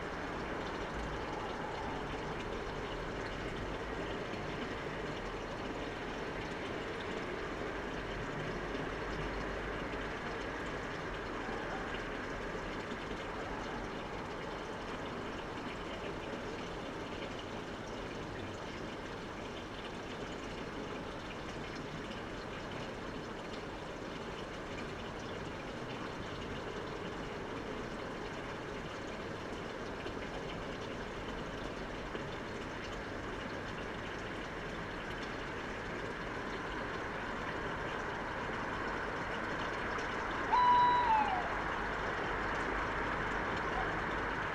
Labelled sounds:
Tawny Owl (Strix aluco)
- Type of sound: song